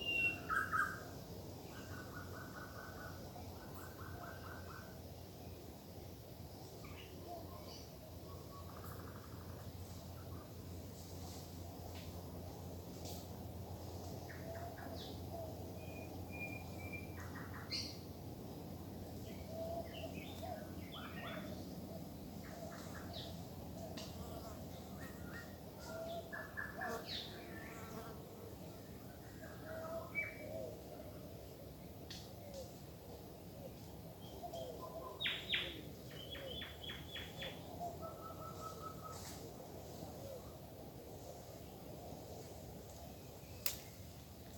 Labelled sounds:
Arafura Shrikethrush (Colluricincla megarhyncha)
- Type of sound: song